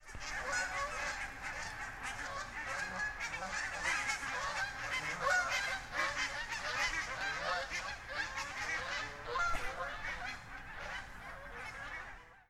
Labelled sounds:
Canada Goose (Branta canadensis)
- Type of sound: call
- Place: Mustavuori, Helsinki, Uusimaa, Finland
- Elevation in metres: 10
- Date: 2019-09-08 11:50
- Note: A passing flock of Canada and Barnacle Geese. Canadas in the foreground